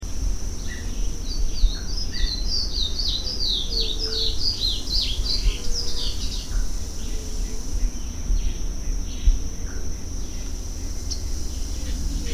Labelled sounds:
Rose-bellied Bunting (Passerina rositae)
- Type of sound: song
- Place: Mx Oaxaca La venta, Mexico
- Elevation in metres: 40
- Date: 2012-06-22